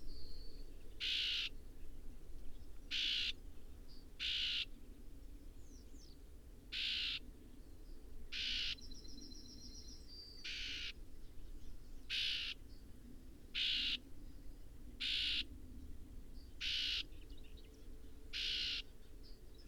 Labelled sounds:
Common Whitethroat (Curruca communis)
- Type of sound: call